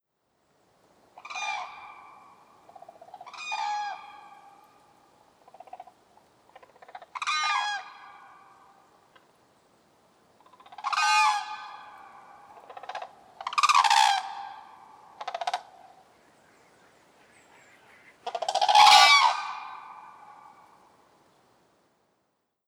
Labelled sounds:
Common Crane (Grus grus)
- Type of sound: call
- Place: Sönnerstgrundet, Umeå, Västerbottens län, Sweden
- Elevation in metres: 0
- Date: 2021-08-30 16:00